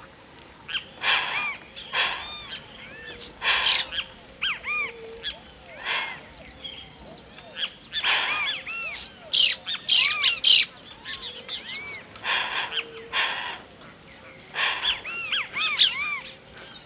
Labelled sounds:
Hoatzin (Opisthocomus hoazin)
- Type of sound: call